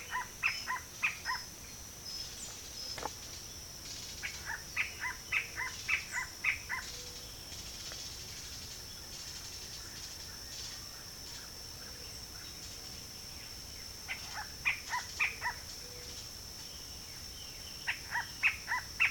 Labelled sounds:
Jet Antbird (Cercomacra nigricans)